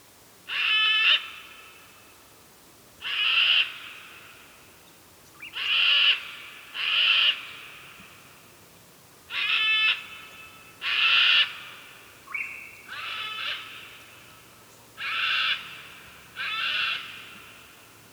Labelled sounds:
Sulphur-crested Cockatoo (Cacatua galerita)
- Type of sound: call